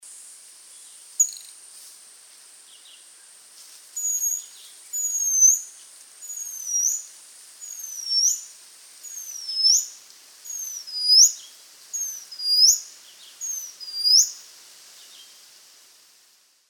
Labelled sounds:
Brazilian Laniisoma (Laniisoma elegans)
- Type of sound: Call in flight and song
- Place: Reserva Ecológica de Guapiaçu, RJ, Brazil
- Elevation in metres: 300
- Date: 2006-11-01 09:57
- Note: Humid forest. Single bird, one of those recorded in XC348738. At the beginning one call in flight as it changed perches. After a whistled imitation